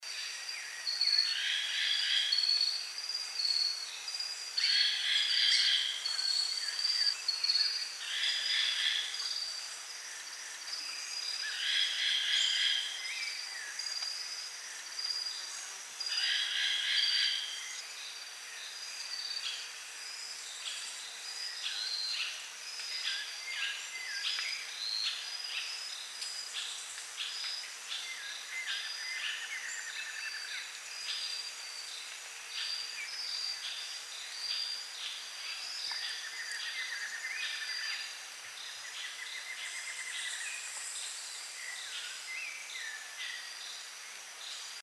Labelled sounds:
Pernambuco Foliage-gleaner (Automolus lammi)
- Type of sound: call, song
- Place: Fazenda Pedra Branca, Estação Ecológica de Murici, Murici, Alagoas, Brazil
- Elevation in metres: 420
- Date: 2017-09-05 16:30